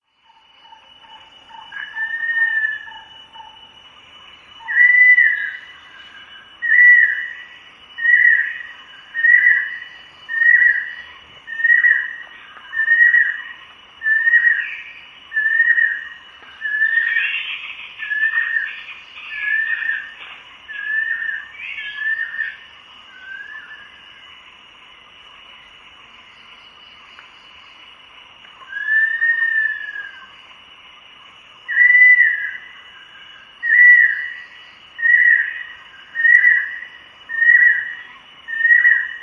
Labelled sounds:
Banded Kingfisher (Lacedo pulchella)
- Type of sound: song
- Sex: male
- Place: Trial A, Ban Bang Thieo, Khao Nor Chuchi, Krabi, Thailand
- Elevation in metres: 320
- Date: 2008-12-27 07:00